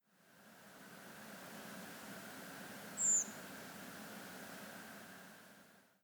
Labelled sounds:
Redwing (Turdus iliacus)
- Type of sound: flight call
- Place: Tychy Hetmańska (near Tychy), Tychy, śląskie, Poland
- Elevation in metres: 260
- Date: 2019-10-22 03:06